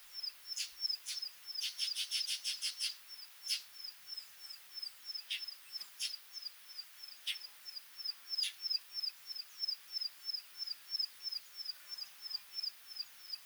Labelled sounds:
River Prinia (Prinia fluviatilis)
- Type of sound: song